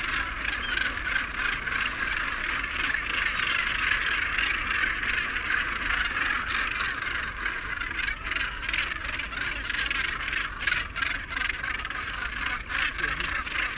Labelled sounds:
Northern Gannet (Morus bassanus)